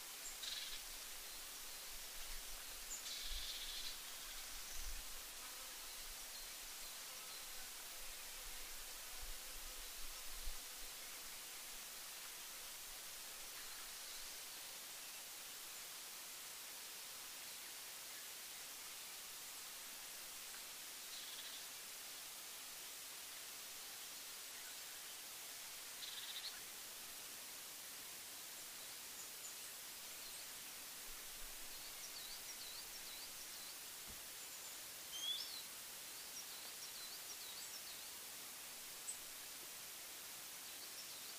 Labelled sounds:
Mistle Thrush (Turdus viscivorus)